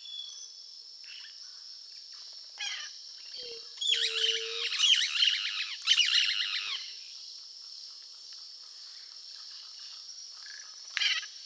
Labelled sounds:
Boat-billed Flycatcher (Megarynchus pitangua)
- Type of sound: call